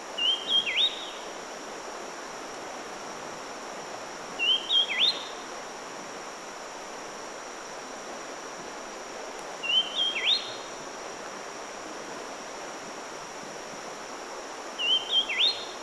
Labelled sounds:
White-chested Babbler (Pellorneum rostratum)
- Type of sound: song